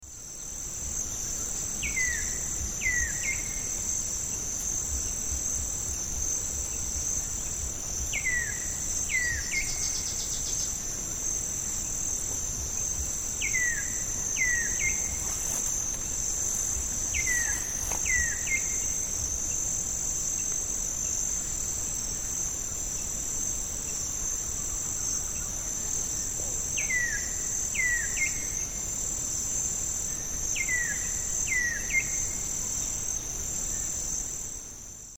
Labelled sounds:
African Emerald Cuckoo (Chrysococcyx cupreus)
- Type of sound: song
- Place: Forêt d'Ebogo, Nyong-et-So, Cameroon
- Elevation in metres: 650
- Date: 2012-12-16 10:30